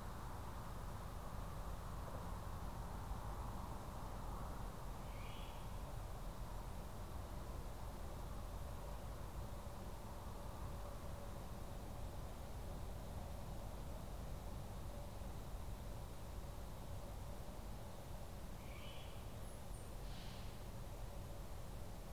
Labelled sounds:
Great Horned Owl (Bubo virginianus)